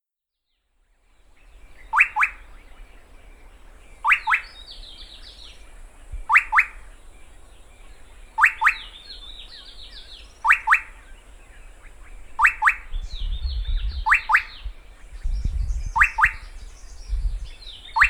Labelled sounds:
Yellow-breasted Boubou (Laniarius atroflavus)
- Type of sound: song
- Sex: male
- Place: Mezam, Northwest, Cameroon
- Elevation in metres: 2100
- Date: 2017-12-04 06:00
- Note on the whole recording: The male solo singing: 'hwee-hwee' call type at the beginning, then, a switch to 'low whee-oo'